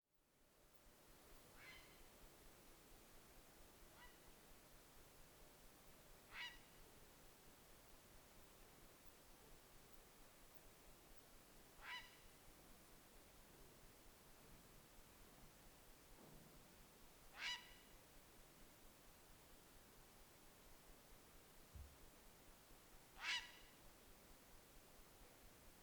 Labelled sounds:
Grey Heron (Ardea cinerea)
- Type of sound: nocturnal flight call
- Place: Gmina Narewka (near Siemianówka), Powiat hajnowski, Podlaskie, Poland
- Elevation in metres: 150
- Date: 2021-07-22 00:15